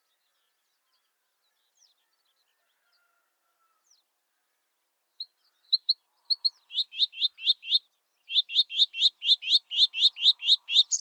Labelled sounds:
Bluethroat (Luscinia svecica)
- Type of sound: song